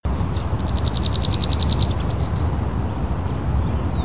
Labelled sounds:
Karoo Prinia (Prinia maculosa)
- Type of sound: call
- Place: Stellenbosch, Cape Winelands, Western Cape, South Africa
- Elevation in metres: 130
- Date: 2016-01-27 08:30